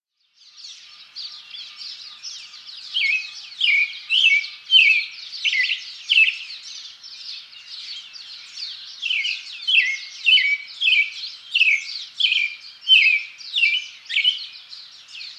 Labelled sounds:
Black-billed Thrush (Turdus ignobilis)